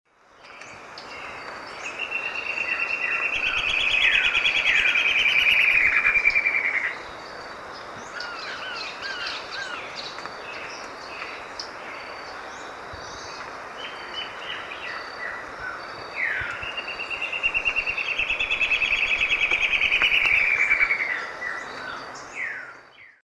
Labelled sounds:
White-browed Antbird (Myrmoborus leucophrys)
- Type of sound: duet
- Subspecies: leucophrys
- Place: Napo: Tena, Ecuador
- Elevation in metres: 500